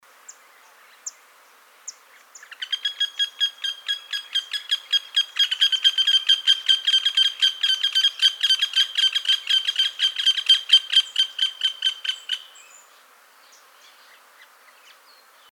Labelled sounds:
Nubian Woodpecker (Campethera nubica)
- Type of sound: song
- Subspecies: nubica
- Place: Robert's Camp, Lake Baringo, Kenya
- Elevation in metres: 1000
- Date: 2018-11-20 11:05